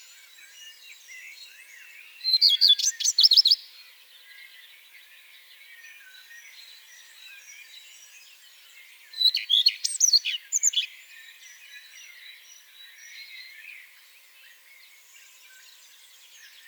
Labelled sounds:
Common Redstart (Phoenicurus phoenicurus)
- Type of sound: song